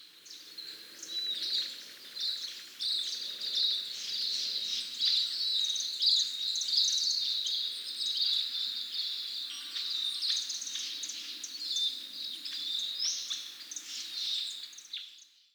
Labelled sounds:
Silvereye (Zosterops lateralis)
- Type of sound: flight call
- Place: Royal National Park, New South Wales, Australia
- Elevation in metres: 100
- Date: 2011-12-22 07:00